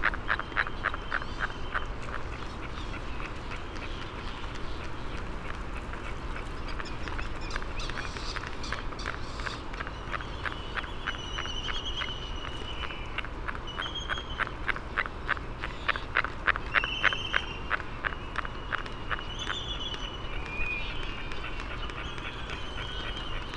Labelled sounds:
White Tern (Gygis alba)
- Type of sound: call